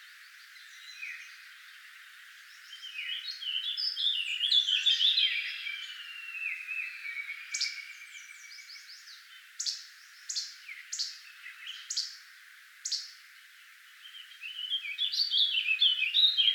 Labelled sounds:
Warbling Vireo (Vireo gilvus)
- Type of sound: song